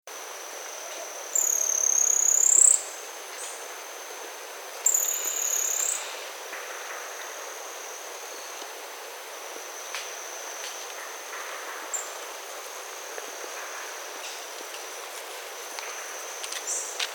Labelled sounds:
Golden-crowned Spadebill (Platyrinchus coronatus)
- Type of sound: song
- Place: road to the Rio Cuyuni east of Tumeremo, Bolivar, Venezuela
- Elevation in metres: 200
- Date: 2006-12-30 12:50